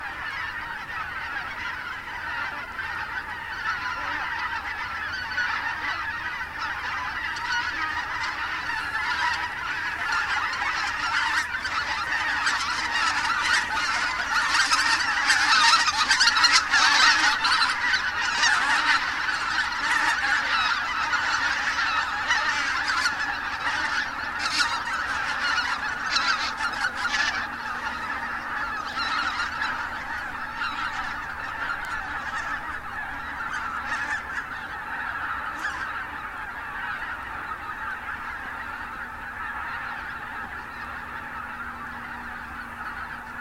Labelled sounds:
Greater White-fronted Goose (Anser albifrons)
- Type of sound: flight call
- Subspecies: albifrons
- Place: Tömörkény, Csongrád District, Csongrád, Hungary
- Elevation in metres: 80
- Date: 2021-11-14 12:15
- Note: The recording was not modified. A flock of Greater White-fronted Geese flew overhead at the Csaj Fishponds